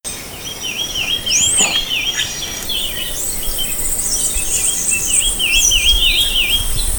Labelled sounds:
Lemon-chested Greenlet (Hylophilus thoracicus)
- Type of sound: song
- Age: adult
- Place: Angra dos Reis - RJ, Brazil
- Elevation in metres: 240
- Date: 2021-09-26 9:35